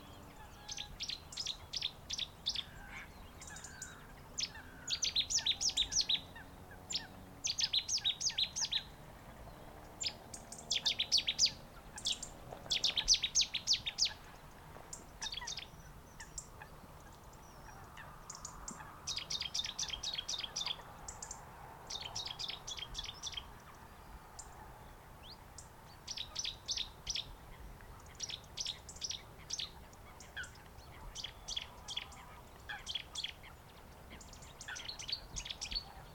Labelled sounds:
Cetti's Warbler (Cettia cetti)
- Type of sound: song